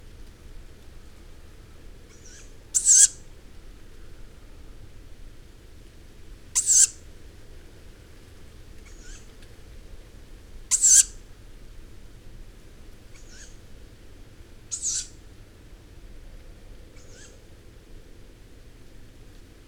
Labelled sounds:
Tawny Owl (Strix aluco)
- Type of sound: call
- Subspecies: sylvatica
- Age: juvenile
- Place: Ryedale District (near Helperthorpe), North Yorkshire, England, United Kingdom
- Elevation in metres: 80
- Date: 2012-07-27 22:10